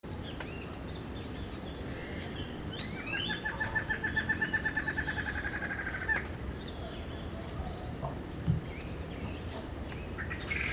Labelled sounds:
Barred Antshrike (Thamnophilus doliatus)
- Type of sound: song
- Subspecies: intermedius
- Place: Arenal Observatory Lodge, Fortuna, Costa Rica
- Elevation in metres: 260
- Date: 2017-01-14 06:00